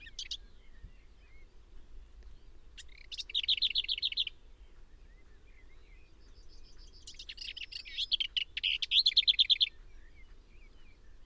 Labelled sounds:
Lesser Whitethroat (Curruca curruca)
- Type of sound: song
- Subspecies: curruca
- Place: Ryedale District (near West Lutton), North Yorkshire, England, United Kingdom
- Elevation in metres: 100
- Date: 2020-05-25 08:18